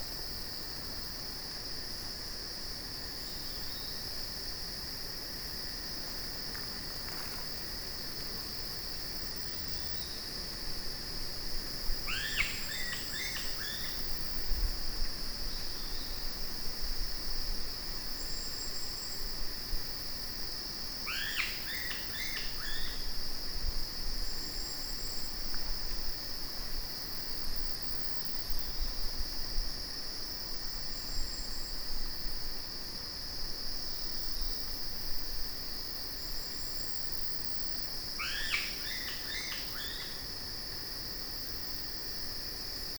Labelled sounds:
Banggai Crow (Corvus unicolor)
- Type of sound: call